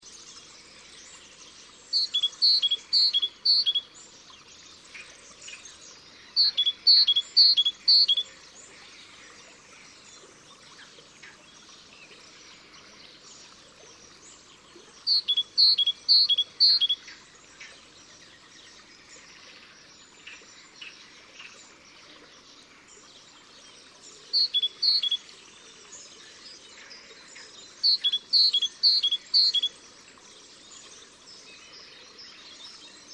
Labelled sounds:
Great Tit (Parus major)
- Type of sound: song
- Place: Abrera, El Baix Llobregat, Catalunya, Spain
- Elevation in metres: 100
- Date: 2022-05-14 10:00